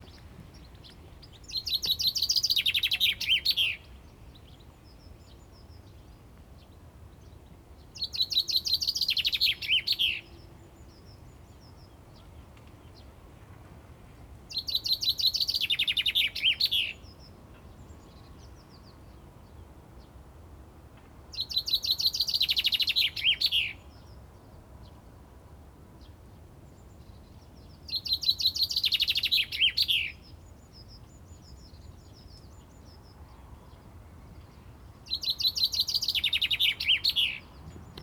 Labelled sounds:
Common Chaffinch (Fringilla coelebs)
- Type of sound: song
- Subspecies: coelebs
- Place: Casa de Campo, Madrid, Spain
- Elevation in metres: 600
- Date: 2014-05-06 10:00
- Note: Zoom H2n